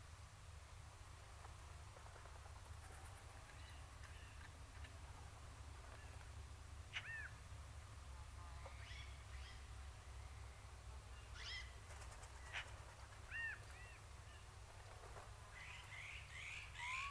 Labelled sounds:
Iberian Magpie (Cyanopica cooki)